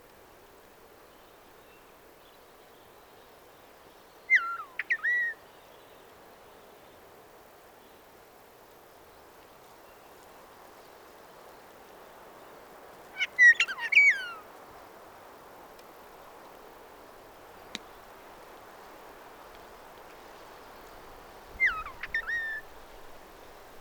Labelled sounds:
Red-winged Starling (Onychognathus morio)
- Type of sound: song